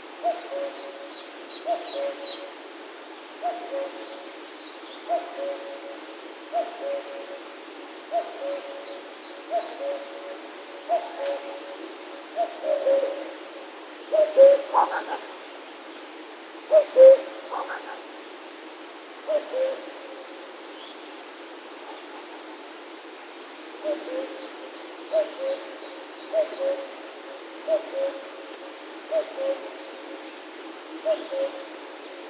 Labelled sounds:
Common Cuckoo (Cuculus canorus)
- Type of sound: song